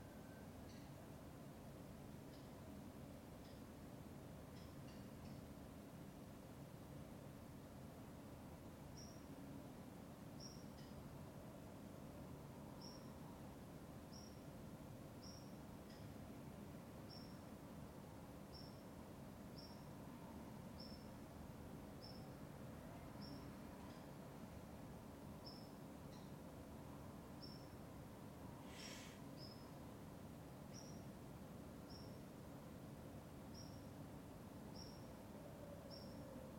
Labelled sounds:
Black Redstart (Phoenicurus ochruros)
- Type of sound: call
- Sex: male
- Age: adult
- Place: Elne, Pyrénées-Orientales, Occitanie, France
- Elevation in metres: 20
- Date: 2019-11-03 06:00
- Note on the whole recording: Small town ; bird perched on a rooftop or a tv antenna ; first calls at dawn before singing